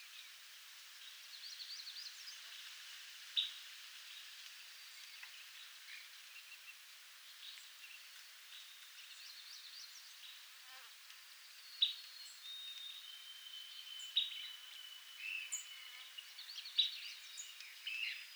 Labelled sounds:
Alder Flycatcher (Empidonax alnorum)
- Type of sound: call